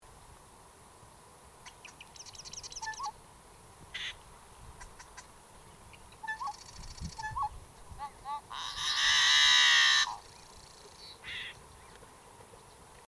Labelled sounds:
Yellow-headed Blackbird (Xanthocephalus xanthocephalus)
- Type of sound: song
- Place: Catnip Reservoir, Washoe County, Nevada, United States
- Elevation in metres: 1800
- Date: 2019-06-22 11:00